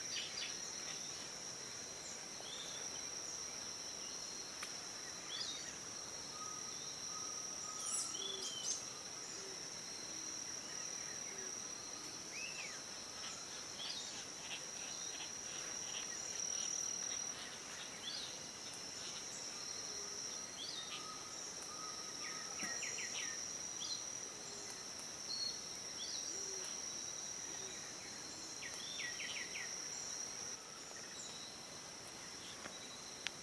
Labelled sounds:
Piratic Flycatcher (Legatus leucophaius)
- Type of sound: song